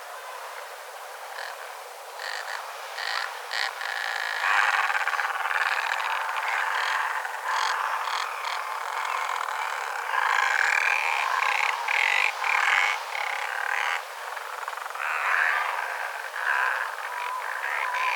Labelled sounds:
Razorbill (Alca torda)